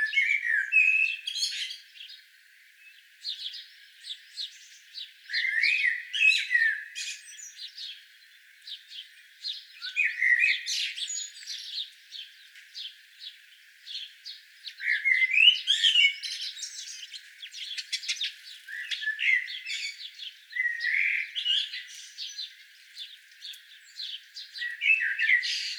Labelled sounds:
Common Blackbird (Turdus merula)
- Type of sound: song